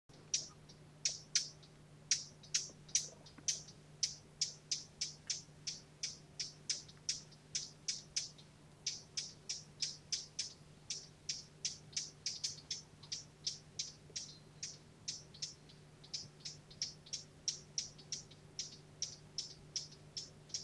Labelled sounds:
Eurasian Blackcap (Sylvia atricapilla)
- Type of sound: alarm call
- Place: Oder-Spree (near Tauche), Brandenburg, Germany
- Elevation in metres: 70
- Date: 2017-09-17 07:14